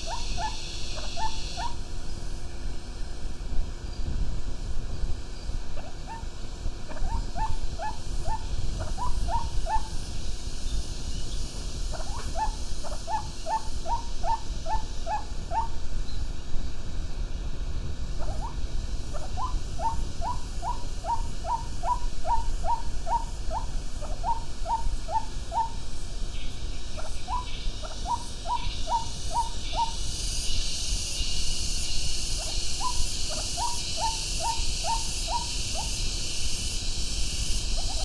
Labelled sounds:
White-breasted Waterhen (Amaurornis phoenicurus)
- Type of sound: song